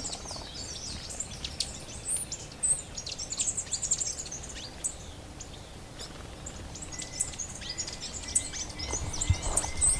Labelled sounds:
Blue-backed Conebill (Conirostrum sitticolor)